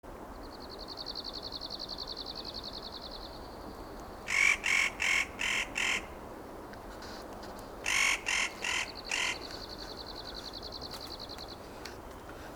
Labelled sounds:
Spotted Nutcracker (Nucifraga caryocatactes)
- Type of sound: alarm call
- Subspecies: macrorhynchos
- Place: Noyabrsk, Gorod Noyabr'sk, Yamalo-Nenetskiy, Russian Federation
- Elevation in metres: 100
- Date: 2018-06-07 06:00